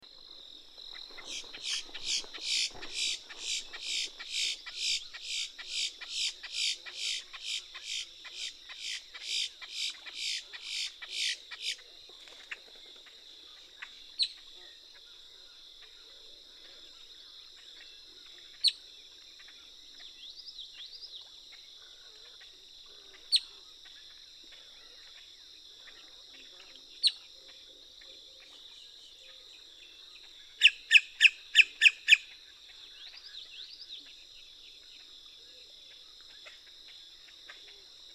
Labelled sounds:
Boat-tailed Grackle (Quiscalus major)
- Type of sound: song
- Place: Ochopee, Collier County, Florida, United States
- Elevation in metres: 0
- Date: 2022-02-25 06:45